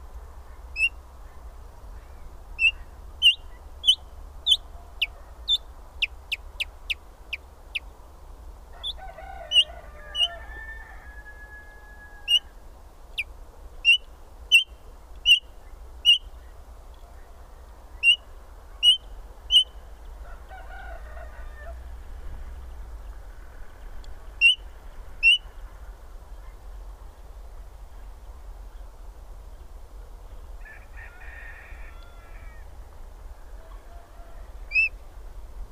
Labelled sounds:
Black-winged Kite (Elanus caeruleus)